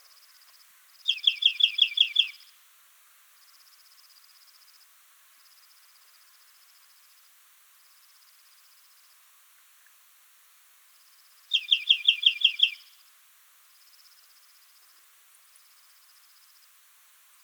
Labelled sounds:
Rock Wren (Salpinctes obsoletus)
- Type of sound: song
- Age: adult
- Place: Hart Mountain Antelope Refuge, Oregon, United States
- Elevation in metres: 1600
- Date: 2019-06-03 8:54
- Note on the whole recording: Bird perched on rim of canyon about 15 meters up